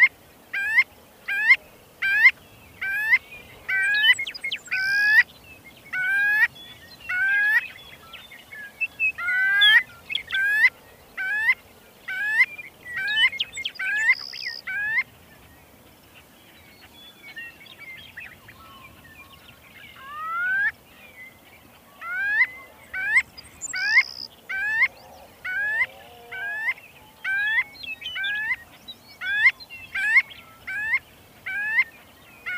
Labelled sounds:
Marbled Godwit (Limosa fedoa)
- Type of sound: call